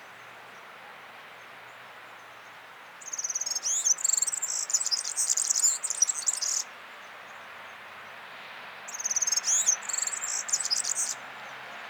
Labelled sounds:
European Serin (Serinus serinus)
- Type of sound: song